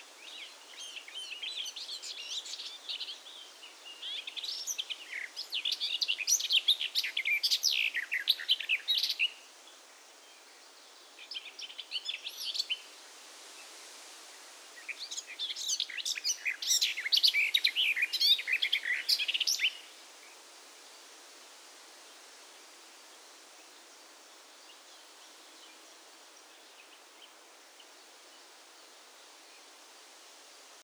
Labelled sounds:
Garden Warbler (Sylvia borin)
- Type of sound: song